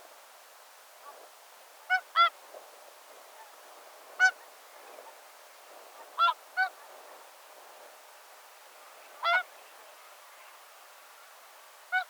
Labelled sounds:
Whooper Swan (Cygnus cygnus)